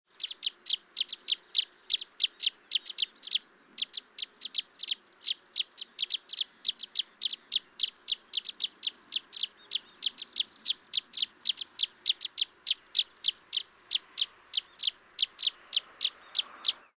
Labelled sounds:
Tickell's Leaf Warbler (Phylloscopus affinis)
- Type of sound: call
- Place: Beishan National Forest Park, Qinghai, China
- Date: 2019-07-06 08:00